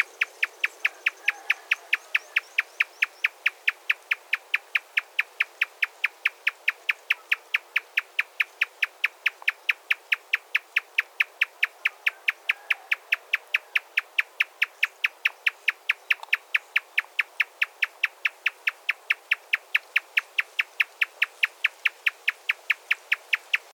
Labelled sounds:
Marsh Tapaculo (Scytalopus iraiensis)
- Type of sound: song